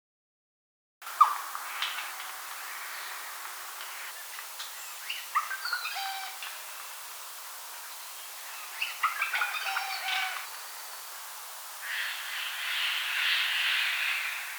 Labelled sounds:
Eurasian Jay (Garrulus glandarius)
- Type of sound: aberrant, alarm call, call, song, group calls
- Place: Hagenheimer Wald Süd (near Hofstetten), Landsberg, Oberbayern, Bayern, Germany
- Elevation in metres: 700
- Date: 2021-02-07 08:54